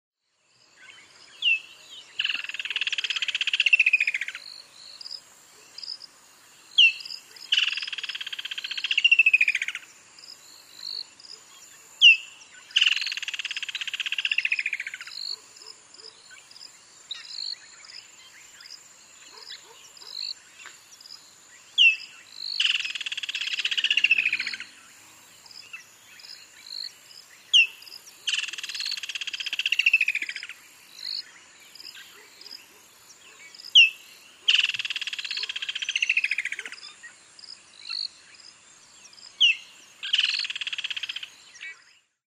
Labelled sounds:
Woodland Kingfisher (Halcyon senegalensis)
- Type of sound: song
- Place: Cheetah Inn area, Hoedspruit, Limpopo, South Africa
- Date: 2013-02-11 08:00